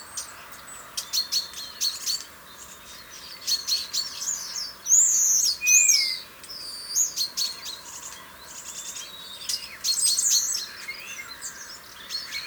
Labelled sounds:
Common Chaffinch (Fringilla coelebs)